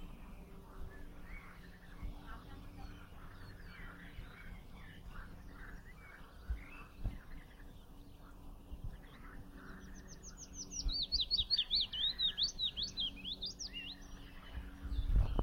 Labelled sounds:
Willow Warbler (Phylloscopus trochilus)
- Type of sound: song